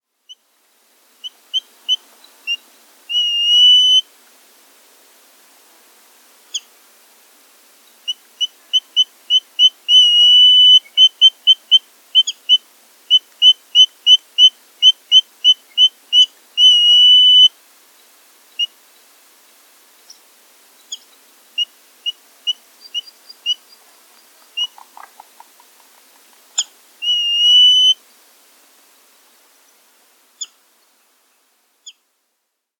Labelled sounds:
Double-banded Courser (Rhinoptilus africanus)
- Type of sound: call
- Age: adult
- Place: Maquassi Hills Local Municipality (near Witfontein), Southern DC, North West, South Africa
- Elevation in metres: 1500
- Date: 2021-02-27 10:30
- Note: Calling from gravel road